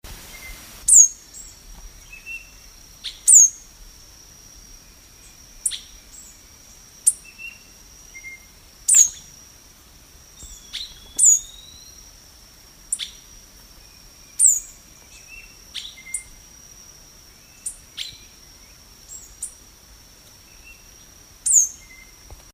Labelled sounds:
White-rimmed Warbler (Myiothlypis leucoblephara)
- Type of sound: call
- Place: Parque Provincial Cruce Caballero, San Pedro, Misiones, Argentina
- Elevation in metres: 650
- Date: 2016-11-29 14:30
- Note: Calling from understory of Araucaria forest about 10ft from me. Amplified with Audacity